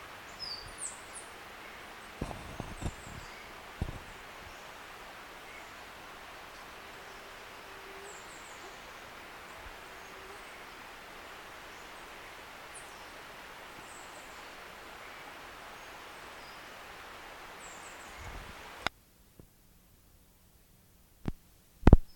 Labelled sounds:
Grey-browed Brushfinch (Arremon assimilis)